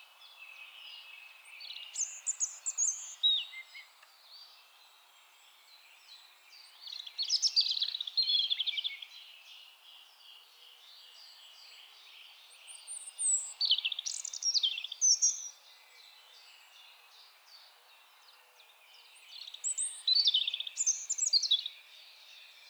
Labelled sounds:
European Robin (Erithacus rubecula)
- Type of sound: song